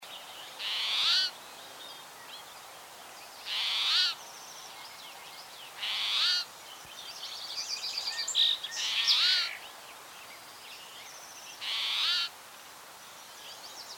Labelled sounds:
Spotted Towhee (Pipilo maculatus)
- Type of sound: call
- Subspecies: megalonyx
- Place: Old Mission Dam, San Diego River, San Diego County, United States
- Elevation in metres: 100
- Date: 1995-06-11